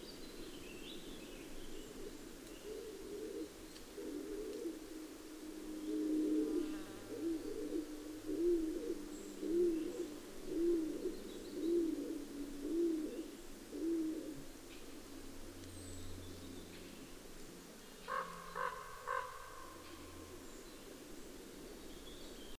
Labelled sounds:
Stock Dove (Columba oenas)
- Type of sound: song